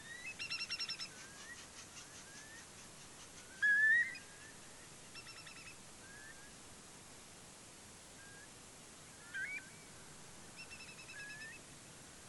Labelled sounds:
Eurasian Curlew (Numenius arquata)
- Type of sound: nocturnal flight call